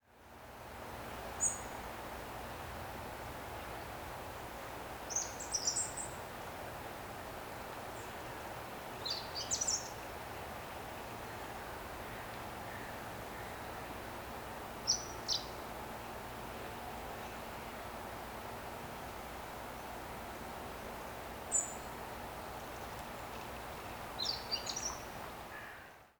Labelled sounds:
European Robin (Erithacus rubecula)
- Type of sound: call, song
- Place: Leiblach Mündung, bei Bregenz, Vorarlberg, Austria
- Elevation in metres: 400
- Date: 2021-11-19 11:15